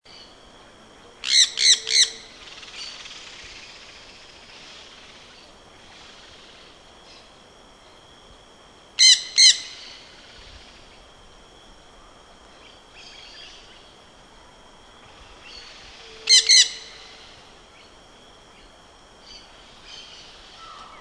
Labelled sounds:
Jandaya Parakeet (Aratinga jandaya)
- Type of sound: call
- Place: São Domingos, state of Goiás, Brazil
- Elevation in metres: 600
- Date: 2010-07-15